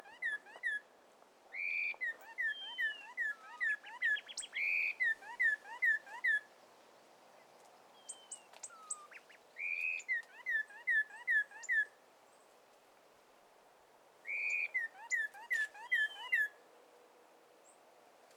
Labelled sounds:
Peruvian Wren (Cinnycerthia peruana)
- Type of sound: song
- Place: Carpish Tunnel track, Huanuco, Peru
- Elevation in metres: 2700
- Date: 2020-08-27 16:15